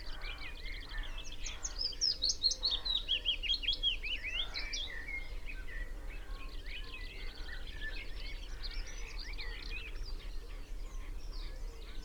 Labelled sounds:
Willow Warbler (Phylloscopus trochilus)
- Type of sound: song